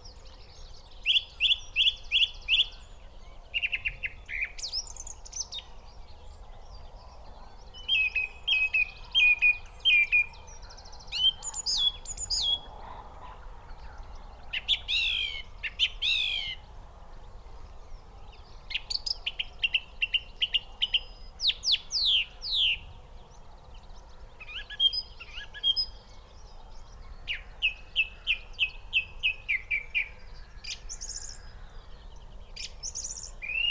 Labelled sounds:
Song Thrush (Turdus philomelos)
- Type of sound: song